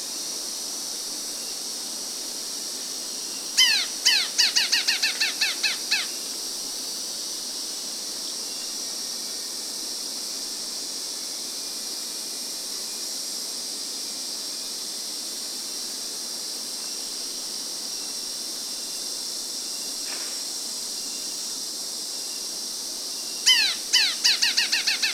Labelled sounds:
Grey-hooded Flycatcher (Mionectes rufiventris)
- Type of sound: song